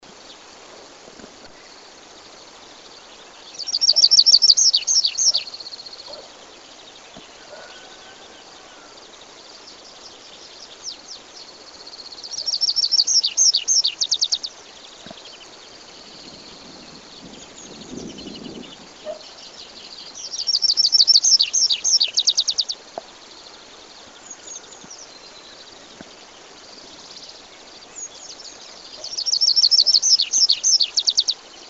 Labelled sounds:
Tree Pipit (Anthus trivialis)
- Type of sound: song
- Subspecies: trivialis
- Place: Domaine du Rey, Lignairolles, France
- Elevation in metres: 225
- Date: 2008-05-15
- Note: Common around the field edges and forest breaks